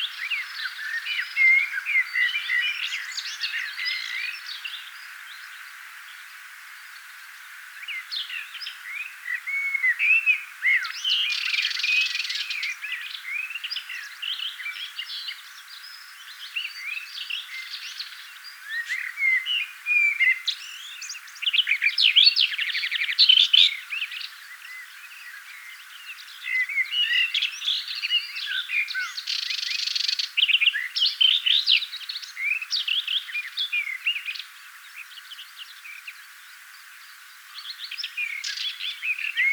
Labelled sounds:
Barred Warbler (Curruca nisoria)